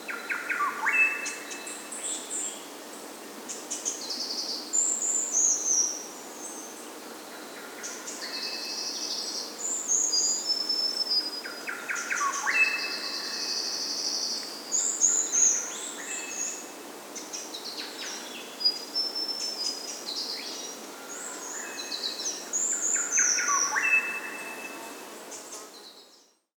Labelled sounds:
Scrubtit (Acanthornis magna)